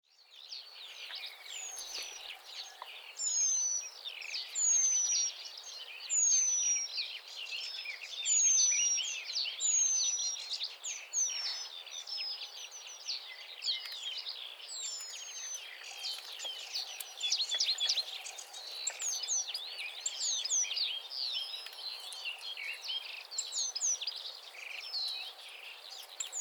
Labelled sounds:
Eurasian Penduline Tit (Remiz pendulinus)
- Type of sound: call, song
- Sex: female, male
- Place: Gmina Wiśniewo, mławski, mazowieckie, Poland
- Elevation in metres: 110
- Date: 2016-05-01 09:00
- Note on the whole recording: A pair of birds next to the nest, copulation